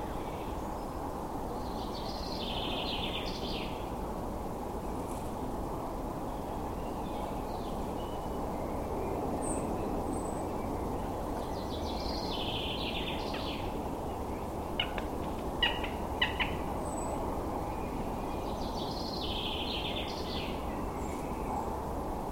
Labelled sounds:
Northern Goshawk (Accipiter gentilis)
- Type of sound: call